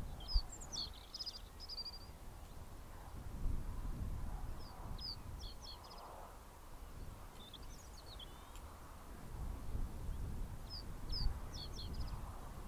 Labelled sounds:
Common Reed Bunting (Emberiza schoeniclus)
- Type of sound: song